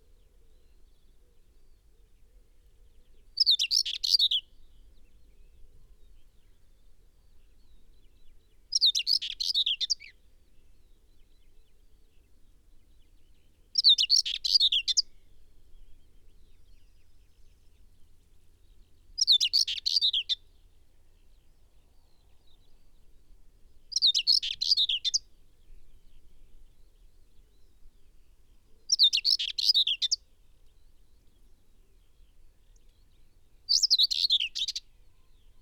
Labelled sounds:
Common Whitethroat (Curruca communis)
- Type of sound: song